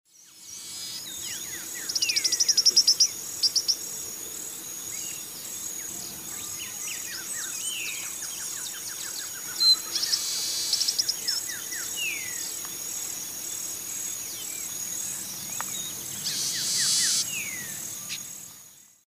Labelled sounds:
Red-breasted Blackbird (Leistes militaris)
- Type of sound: flight call, flight song
- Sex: female, male
- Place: Madre de Dios: ca.13 km SW of Puerto Maldonado, Peru
- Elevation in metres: 215
- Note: Moore et al. 2013: Bird Sounds of Ecuador DVD Female calls high-pitched